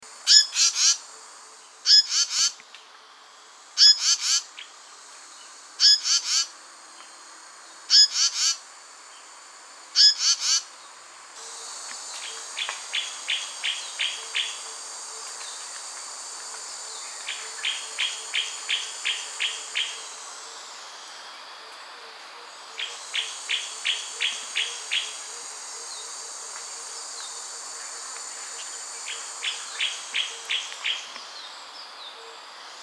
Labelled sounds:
Blue-mantled Crested Flycatcher (Trochocercus cyanomelas)
- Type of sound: song
- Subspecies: bivittatus
- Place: Amani Forest Reserve, Road to Amani from Muheza, Tanga Region, Tanzania
- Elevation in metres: 420
- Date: 2017-10-18 08:23
- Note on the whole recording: Same bird as XC429916